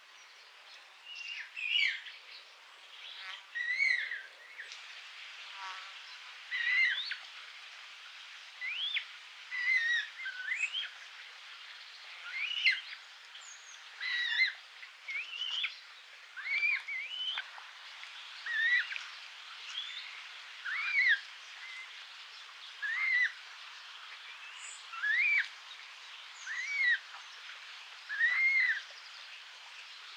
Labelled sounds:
Eurasian Coot (Fulica atra)
- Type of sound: call